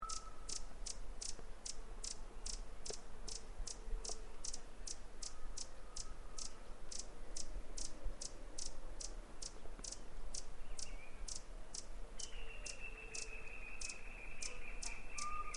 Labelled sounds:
Glittering-throated Emerald (Chionomesa fimbriata)
- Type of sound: call
- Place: Pantanal Wildlife Center, MT, Brazil
- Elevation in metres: 110
- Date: 2011-09-02 16:17
- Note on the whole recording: Two-note 'chit-it' calls. Habitat is tropical deciduous woodland